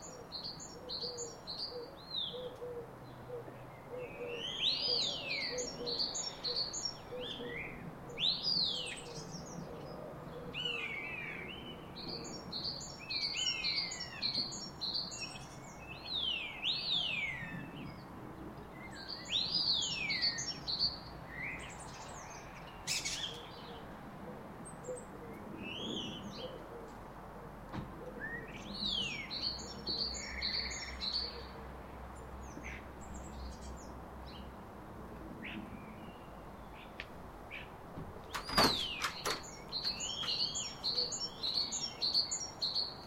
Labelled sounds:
Common Starling (Sturnus vulgaris)
- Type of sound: song